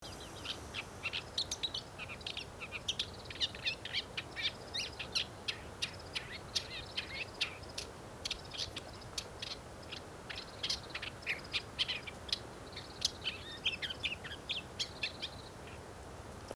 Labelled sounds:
Thick-billed Warbler (Arundinax aedon)
- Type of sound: song
- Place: Jinshi Golf Club, Jinshitan, Dalian, China
- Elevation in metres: 20
- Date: 2014-05-25 14:30